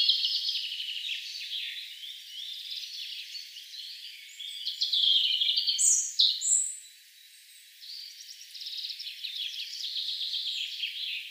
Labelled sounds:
European Robin (Erithacus rubecula)
- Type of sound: song